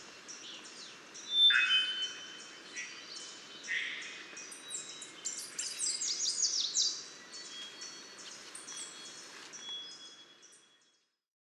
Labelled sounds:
Slate-throated Whitestart (Myioborus miniatus)
- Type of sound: song